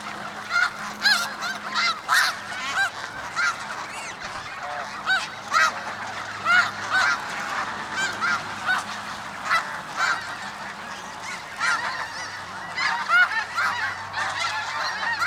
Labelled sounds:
Snow Goose (Anser caerulescens)
- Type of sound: call
- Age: adult
- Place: Terra Nova Regional Park, British Columbia, Canada
- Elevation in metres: 0
- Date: 2019-11-02 10:30
- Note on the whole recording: Mono, recorded by single Sennheiser. Volume normalized to -3dB